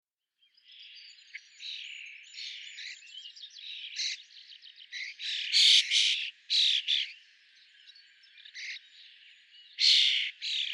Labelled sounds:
Common Starling (Sturnus vulgaris)
- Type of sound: call
- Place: Waharday, Luxembourg, Belgium
- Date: 2007-05-14 09:25